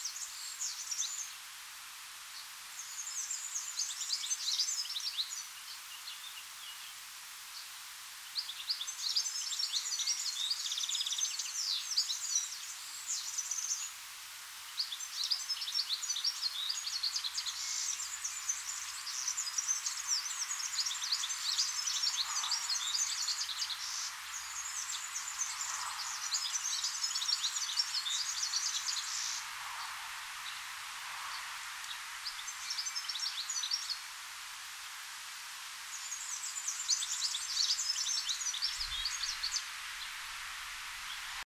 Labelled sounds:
European Serin (Serinus serinus)
- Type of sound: song